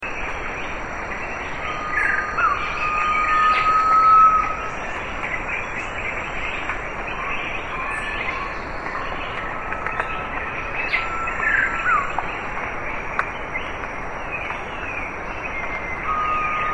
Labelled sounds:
Garnet Pitta (Erythropitta granatina)
- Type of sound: song
- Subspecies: granatina
- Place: Pinang Jatus, Gunung Lumut Protection Forest, East Kalimantan, Borneo, Indonesia
- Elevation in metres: 100
- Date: 2005-02-04 07:30